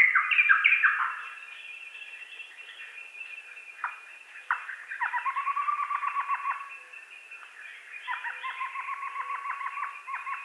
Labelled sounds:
Western Nicator (Nicator chloris)
- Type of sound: song